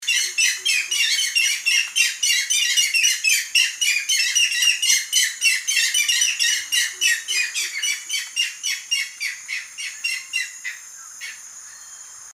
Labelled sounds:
Barred Rail (Hypotaenidia torquata)
- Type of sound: song
- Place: Salawati Island, Indonesia
- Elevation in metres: 80
- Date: 2012-08-05